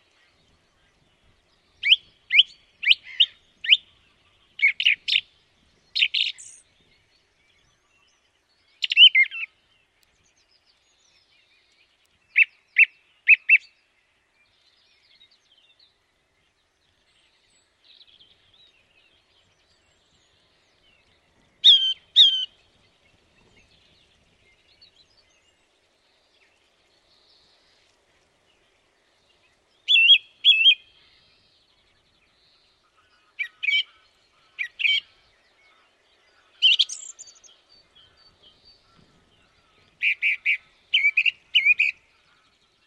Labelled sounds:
Song Thrush (Turdus philomelos)
- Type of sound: song